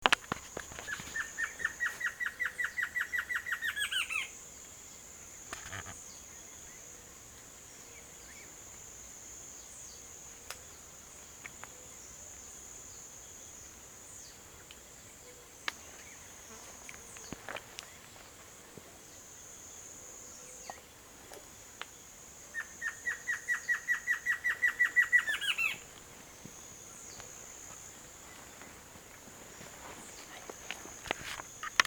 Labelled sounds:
Black-crested Antshrike (Sakesphorus canadensis)
- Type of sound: song
- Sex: male
- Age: adult
- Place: Coloso, Sucre, Colombia
- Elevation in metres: 25
- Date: 2016-11-08 07:00